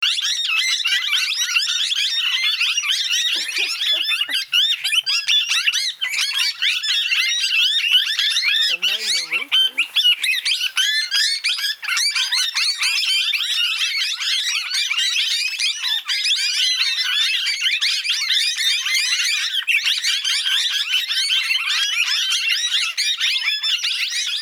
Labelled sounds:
Plum-headed Parakeet (Psittacula cyanocephala)
- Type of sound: call
- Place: Ranthambhore National Park, Rajasthan, India
- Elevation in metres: 300
- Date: 2018-01-18 08:30
- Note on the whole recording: Six adults with an adult pair feeding two juveniles in the tree cavity. All adults calling at the same time to create quite a lot of noise